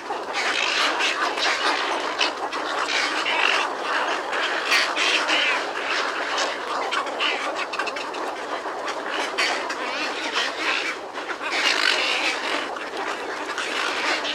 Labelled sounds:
Western Cattle Egret (Bubulcus ibis)